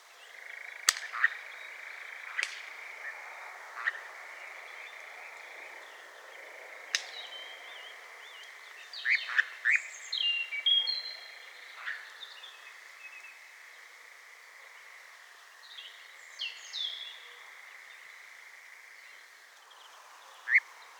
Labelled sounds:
European Nightjar (Caprimulgus europaeus)
- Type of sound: call, flight call
- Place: Rochefort-en-Yvelines, Yvelines, Île-de-France, France
- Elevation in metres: 110
- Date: 2020-05-16 21:00